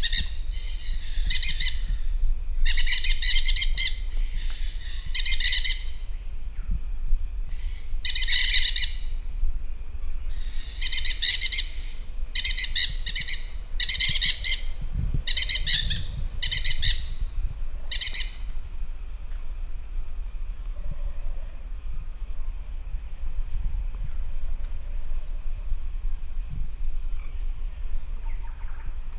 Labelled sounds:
Dusky-headed Parakeet (Aratinga weddellii)